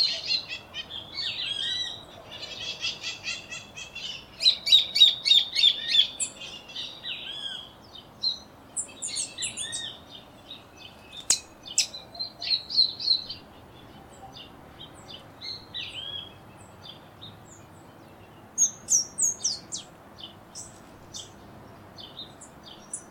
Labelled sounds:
Orange-eyed Thornbird (Phacellodomus erythrophthalmus)
- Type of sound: song